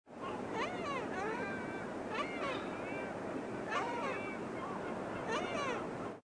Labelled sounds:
Yellow-legged Gull (Larus michahellis)
- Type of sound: call
- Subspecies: atlantis
- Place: Montaña Clara, Lanzarote, Las Palmas, Canary Islands, Spain
- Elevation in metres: 200
- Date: 2020-02-04 06:00